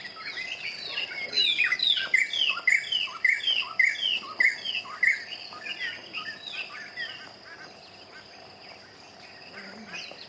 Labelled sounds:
White-browed Robin-Chat (Cossypha heuglini)
- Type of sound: song
- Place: Kasane, Chobe, North-West District, Botswana
- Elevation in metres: 950
- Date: 2016-12-12 06:30